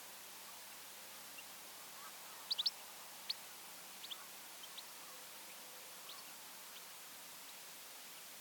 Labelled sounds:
European Goldfinch (Carduelis carduelis)
- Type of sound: flight call
- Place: Essen, Antwerpen, Vlaanderen, Belgium
- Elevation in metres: 30
- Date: 2018-11-03 00:00